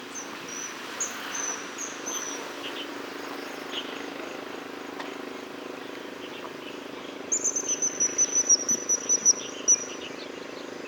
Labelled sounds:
Common Kingfisher (Alcedo atthis)
- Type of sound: call
- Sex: male
- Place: Jiji Wuchang Temple, Taiwan
- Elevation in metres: 240
- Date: 2020-10-21 08:00